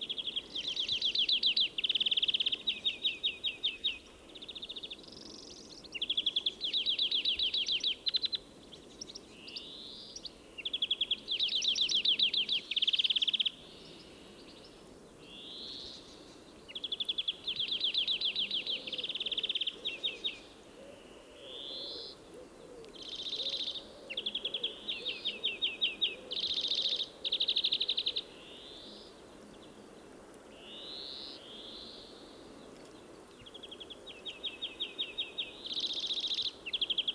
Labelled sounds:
European Greenfinch (Chloris chloris)
- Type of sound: song